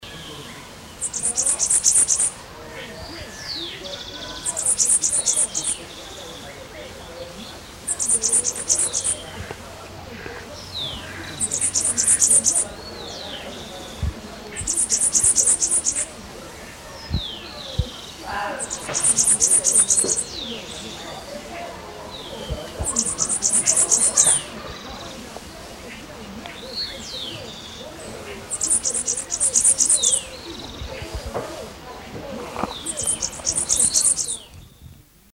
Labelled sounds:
Bananaquit (Coereba flaveola)
- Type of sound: song
- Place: Laguna de Pedro Palo, Tena, Cundinamarca, Colombia
- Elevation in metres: 2150
- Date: 2000-04-15 08:00